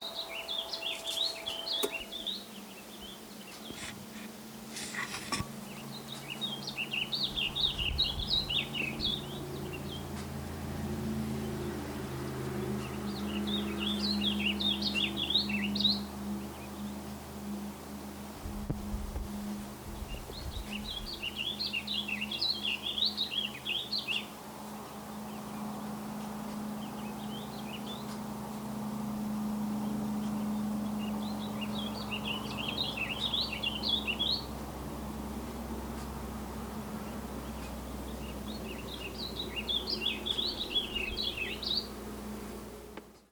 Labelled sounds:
Warbling Vireo (Vireo gilvus)
- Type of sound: song
- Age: adult
- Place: Old La Veta Pass, Huerfano County, Colorado, United States
- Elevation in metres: 2800
- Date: 2018-06-21 16:17
- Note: Natural vocalizations of three adults in willow bushes 4 feet high